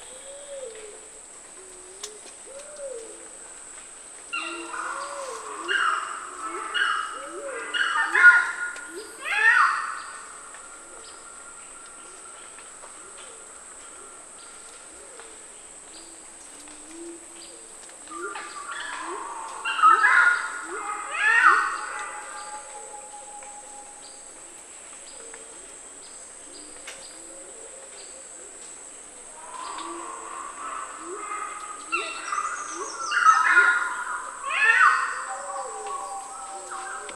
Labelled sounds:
Orange-footed Scrubfowl (Megapodius reinwardt)
- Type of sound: song